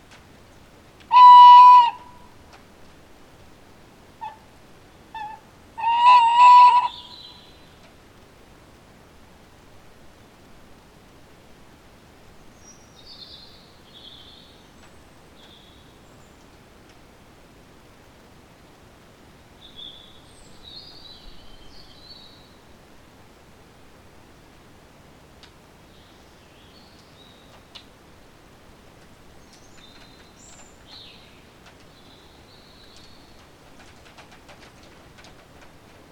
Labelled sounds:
Tawny Owl (Strix aluco)
- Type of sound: song